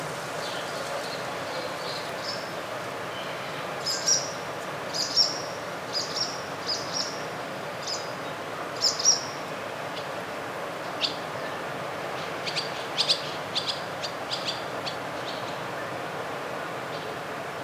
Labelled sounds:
Barn Swallow (Hirundo rustica)
- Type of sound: flight call
- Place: Montpellier, Hérault, Occitanie, France
- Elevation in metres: 40
- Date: 2024-03-28 18:26